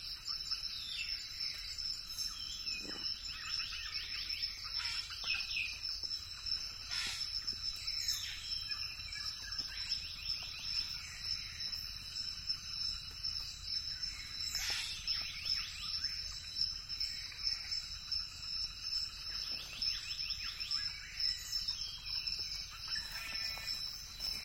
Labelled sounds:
Hair-crested Drongo (Dicrurus hottentottus)
- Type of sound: call